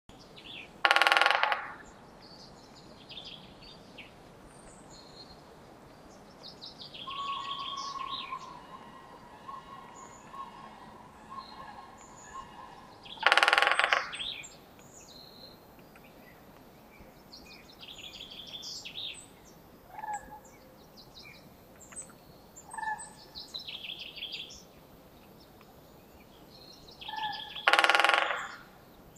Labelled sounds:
Great Spotted Woodpecker (Dendrocopos major)
- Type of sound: drumming
- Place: Dahme-Spreewald (near Storkow (Mark)), Brandenburg, Germany
- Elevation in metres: 50
- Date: 2015-03-04 06:55